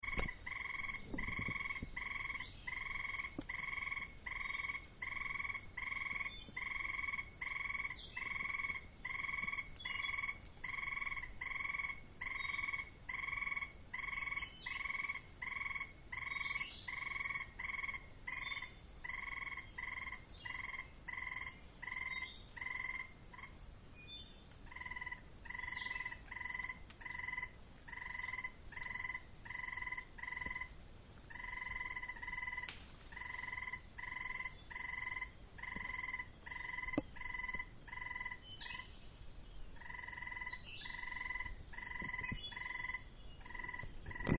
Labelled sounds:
Tatama Tapaculo (Scytalopus alvarezlopezi)
- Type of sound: call
- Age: adult
- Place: Mistrató, Risaralda, Reserva el Sutu, Colombia
- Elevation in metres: 1600
- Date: 2021-03-21 12:00